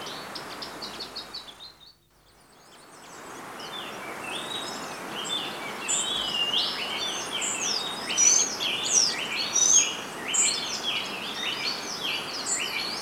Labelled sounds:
Black-capped Hemispingus (Kleinothraupis atropileus)
- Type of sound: song